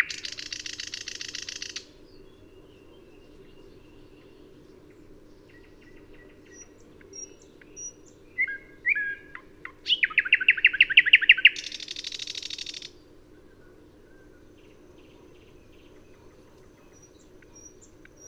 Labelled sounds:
Thrush Nightingale (Luscinia luscinia)
- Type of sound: song